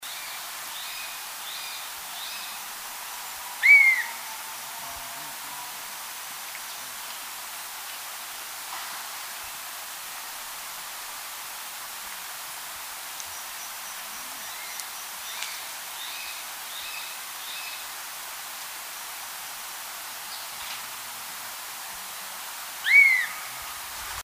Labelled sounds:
Large Elaenia (Elaenia spectabilis)
- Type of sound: chamado
- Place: Reservas legais/Brandão, Cuite-PB, Paraíba, Brazil
- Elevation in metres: 450
- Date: 2014-05-02 06:50
- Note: habitat:Caatinga; recorder:Sony; microphone:Sennheiser ME-066; volume setting:automático; weather:Nublado